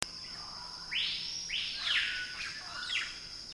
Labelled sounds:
Screaming Piha (Lipaugus vociferans)
- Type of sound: song
- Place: Explorer's Inn, Tambopata, Peru
- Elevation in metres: 100